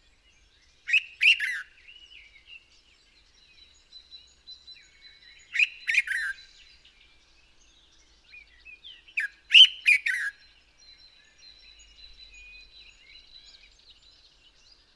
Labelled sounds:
White-spectacled Bulbul (Pycnonotus xanthopygos)
- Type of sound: song